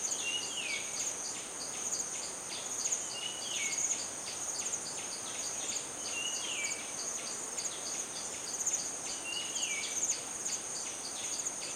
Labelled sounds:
Puff-throated Babbler (Pellorneum ruficeps)
- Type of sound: call